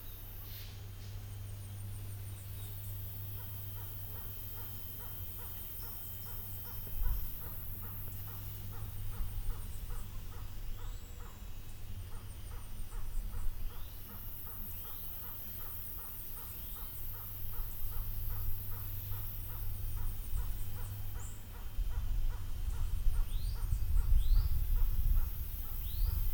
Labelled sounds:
Slaty-tailed Trogon (Trogon massena)
- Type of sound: song